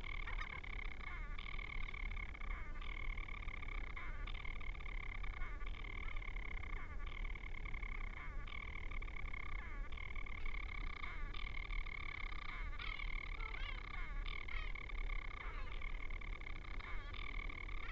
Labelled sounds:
European Storm Petrel (Hydrobates pelagicus)
- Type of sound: song